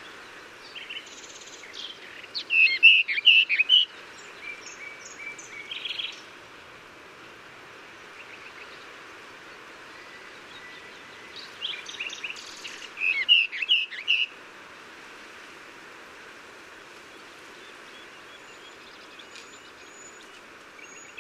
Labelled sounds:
Western Orphean Warbler (Curruca hortensis)
- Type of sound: song